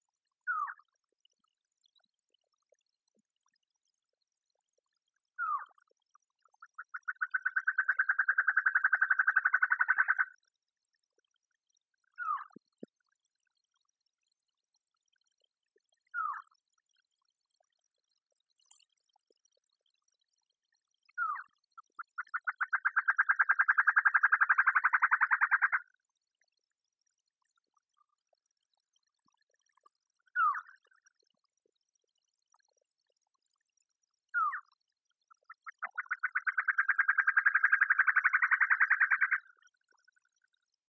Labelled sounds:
Amazonian Antshrike (Thamnophilus amazonicus)
- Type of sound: song